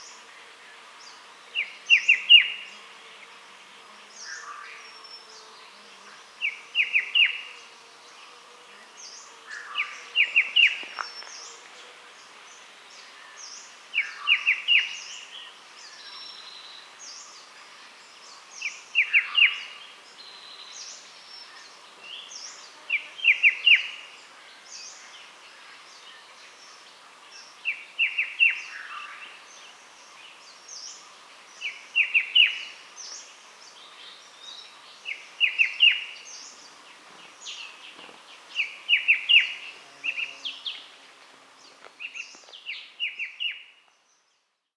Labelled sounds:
Blyth's Shrike-babbler (Pteruthius aeralatus)
- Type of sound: song